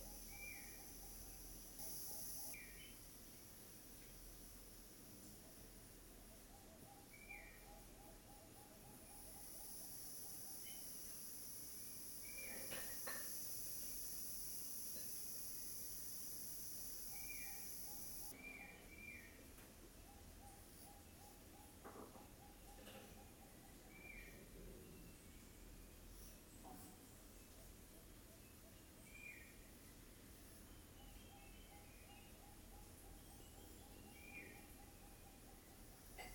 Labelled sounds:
Spotted Wood Kingfisher (Actenoides lindsayi)
- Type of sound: call